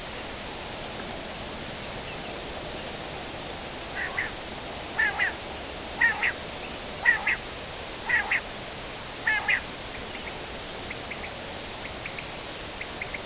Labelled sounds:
Common Quail (Coturnix coturnix)
- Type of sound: song
- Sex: female, male
- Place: Trögden, Uppsala län, Sweden
- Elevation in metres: 10
- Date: 2017-06-15 00:30
- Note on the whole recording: What is think is *female song is heard for example 00:03.8-00:09.8 00:19.6-00:25.8 *Manually calculated